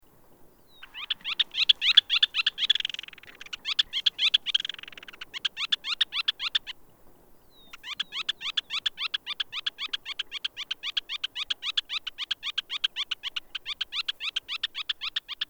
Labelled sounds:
Common Miner (Geositta cunicularia)
- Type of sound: song
- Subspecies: cunicularia
- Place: Pali Aike entrance road, XII Region, Chile
- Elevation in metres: 100
- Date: 2011-10-27 09:00
- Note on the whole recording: song from the ground in response to playback